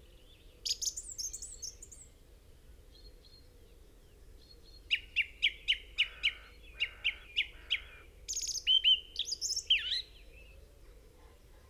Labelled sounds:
Song Thrush (Turdus philomelos)
- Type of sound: song